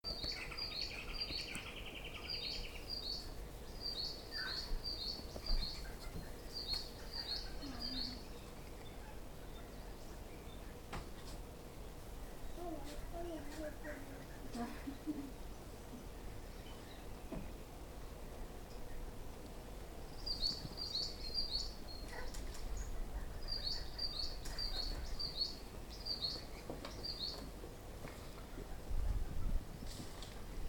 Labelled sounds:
Eastern Spinebill (Acanthorhynchus tenuirostris)
- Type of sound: call
- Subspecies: cairnsensis
- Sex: male
- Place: 218 Old Boonjie Road, Topaz, Tablelands Regional, Queensland, Australia
- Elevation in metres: 800
- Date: 2021-10-03 09:00
- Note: Very vocal at the moment, in short bursts